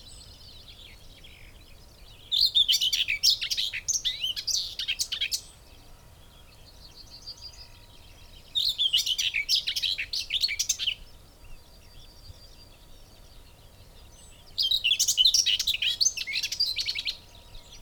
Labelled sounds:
Common Whitethroat (Curruca communis)
- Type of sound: song